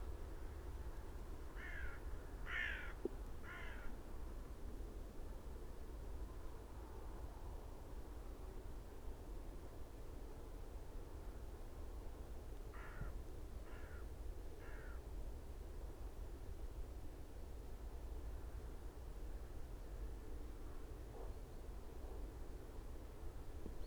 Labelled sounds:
Carrion Crow (Corvus corone)
- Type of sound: call, flight call
- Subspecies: corone
- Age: adult
- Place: Ryedale District (near West Lutton), North Yorkshire, England, United Kingdom
- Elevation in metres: 100
- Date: 2022-01-26 08:12
- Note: Crow call ... not edited ... background noise ... chasing kestrel